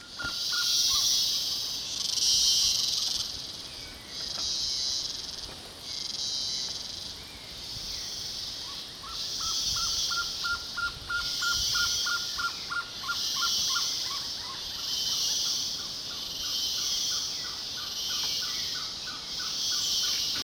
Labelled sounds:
Gartered Trogon (Trogon caligatus)
- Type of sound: Song
- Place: Parque Nacional Cero Azul Meámbar, Honduras
- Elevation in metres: 1190
- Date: 2012-06-14